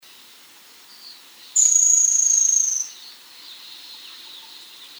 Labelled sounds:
White-barred Piculet (Picumnus cirratus)
- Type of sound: song
- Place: Reserva Biológica de Sooretama, ES, Brazil
- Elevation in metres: 60
- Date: 1999-04-28 08:00